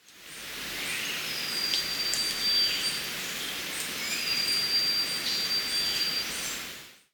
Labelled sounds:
Black-throated Robin (Plesiodryas albonotata)
- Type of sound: call
- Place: near Kumul Lodge, Enga province, Papua New Guinea
- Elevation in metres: 2400
- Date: 2012-07-24 09:00